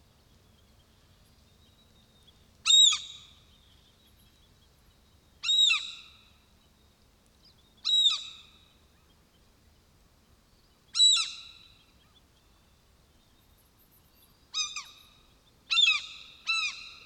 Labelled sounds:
Common Gull (Larus canus)